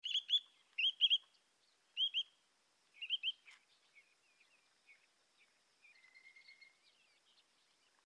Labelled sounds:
Terek Sandpiper (Xenus cinereus)
- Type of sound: call
- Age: adult
- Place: Chong Ming Dong Tan NR, China
- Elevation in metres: 0
- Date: 2019-08-20 5:56